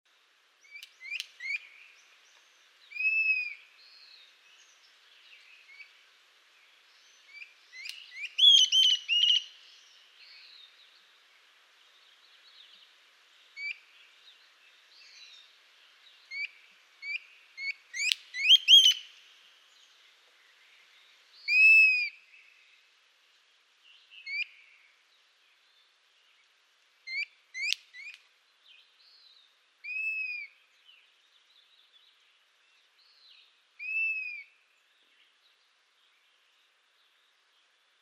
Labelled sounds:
Dusky-capped Flycatcher (Myiarchus tuberculifer)
- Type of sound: call
- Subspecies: olivascens
- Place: Cave Creek Canyon, Main Fork, Chiricahua Mountains, Cochise County, Arizona, United States
- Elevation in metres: 1500
- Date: 2015-06-18 05:16
- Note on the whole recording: many bill snaps, primarily as it flew (not clearly sallying); calling while foraging at medium height in junipers and sycamores; after 2:03 (interval shortened) an interaction with another bird (probably a pair)